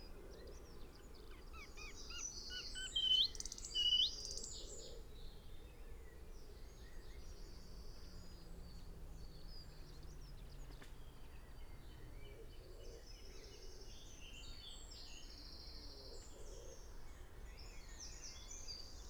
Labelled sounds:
Song Thrush (Turdus philomelos)
- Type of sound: song
- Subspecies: clarkei
- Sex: male
- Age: adult
- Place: Ryedale District (near West Lutton), North Yorkshire, England, United Kingdom
- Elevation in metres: 110
- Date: 2022-05-20 07:53